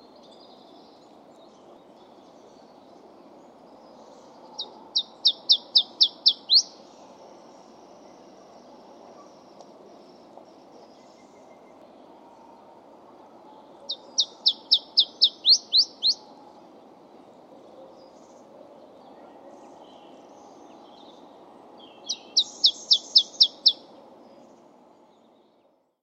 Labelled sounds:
Iberian Chiffchaff (Phylloscopus ibericus)